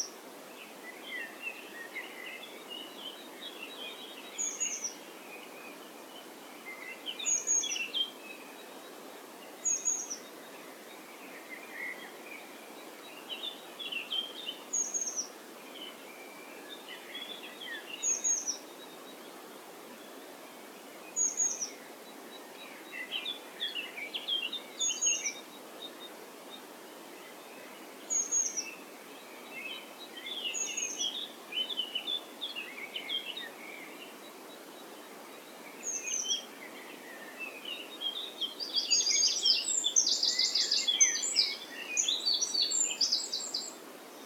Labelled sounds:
Eurasian Blue Tit (Cyanistes caeruleus)